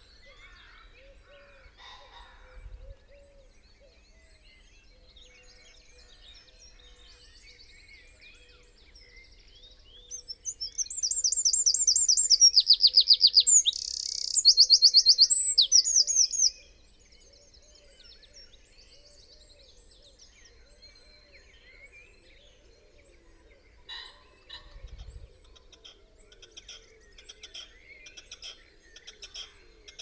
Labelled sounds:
Eurasian Wren (Troglodytes troglodytes)
- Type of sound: song